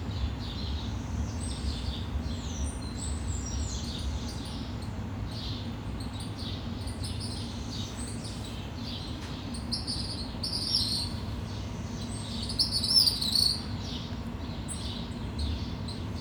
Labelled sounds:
Grey Kingbird (Tyrannus dominicensis)